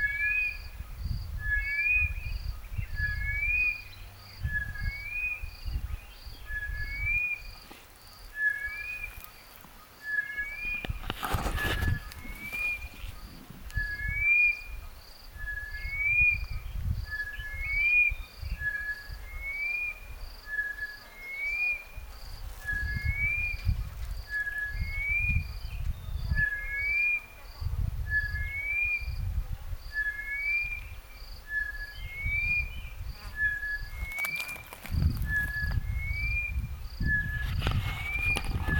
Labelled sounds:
Southern Boubou (Laniarius ferrugineus)
- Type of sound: call